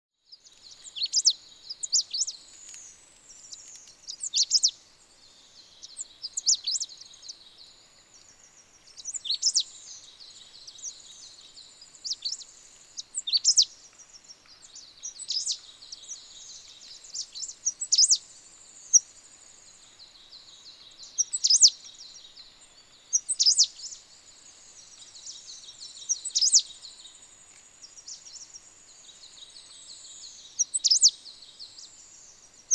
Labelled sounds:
Tytler's Leaf Warbler (Phylloscopus tytleri)
- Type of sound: song
- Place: Lokat Bangus (Little Bangus Valley), Jammu and Kashmir, India
- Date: 2019-06-28 5:58